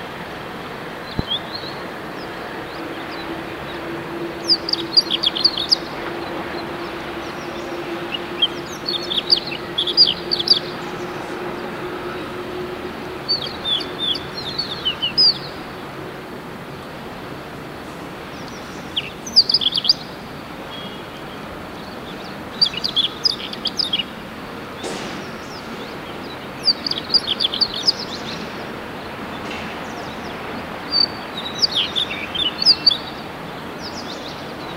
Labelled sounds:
Brown Rock Chat (Oenanthe fusca)
- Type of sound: song